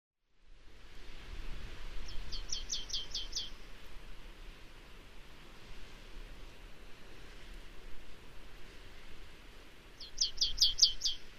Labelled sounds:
White-capped Bunting (Emberiza stewarti)
- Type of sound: song
- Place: Kokpek Canyon, Kazakhstan
- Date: 2023-05-18 14:00